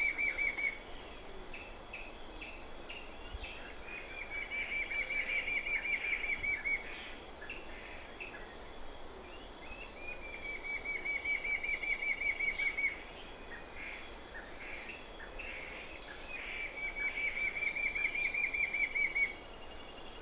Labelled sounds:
Curve-billed Scythebill (Campylorhamphus procurvoides)
- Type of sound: song